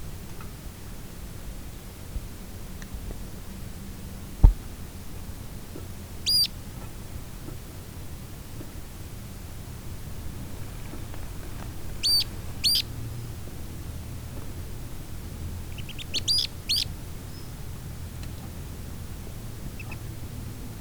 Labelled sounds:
Straight-billed Earthcreeper (Ochetorhynchus ruficaudus)
- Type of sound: call